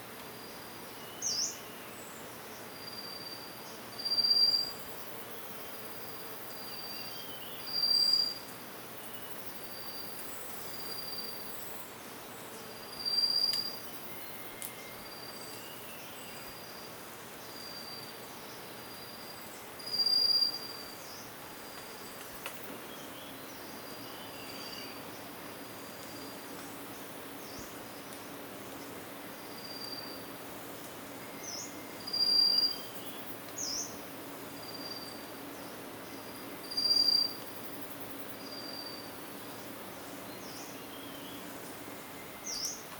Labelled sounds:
Yellow-browed Warbler (Phylloscopus inornatus)
- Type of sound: call
- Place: Taiwan, Nantou County, Taiwan Province
- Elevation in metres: 1400
- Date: 2019-11-16 08:25